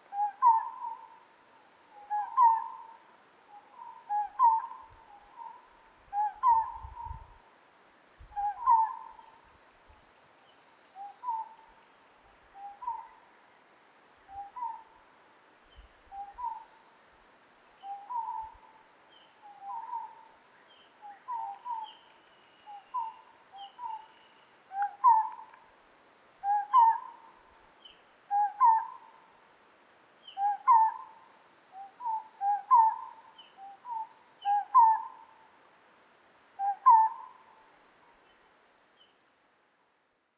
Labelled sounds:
Lineated Barbet (Psilopogon lineatus)
- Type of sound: song